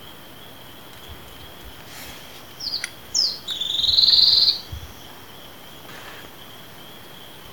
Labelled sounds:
Foothill Elaenia (Myiopagis olallai)
- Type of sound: song
- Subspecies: coopmansi
- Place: RNA Arrierito Antioqueño, Anorí, Antioquia, Colombia
- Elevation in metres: 1800
- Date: 2019-12-27 12:30